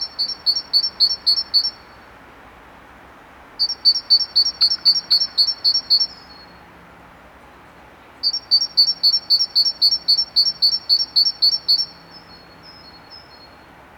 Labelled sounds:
Great Tit (Parus major)
- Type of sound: song